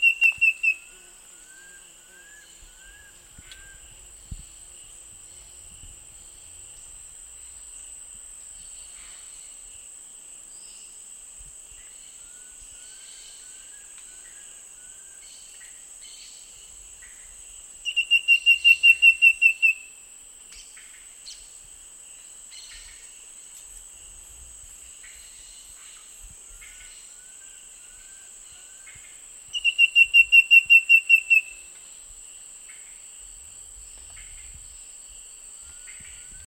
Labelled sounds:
Allpahuayo Antbird (Percnostola arenarum)
- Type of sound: song